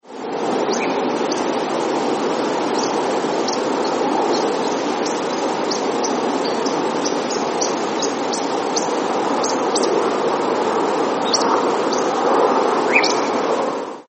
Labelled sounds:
Eurasian Woodcock (Scolopax rusticola)
- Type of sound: call
- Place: Puttenham Common, United Kingdom
- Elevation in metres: 90
- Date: 2021-06-05 10:40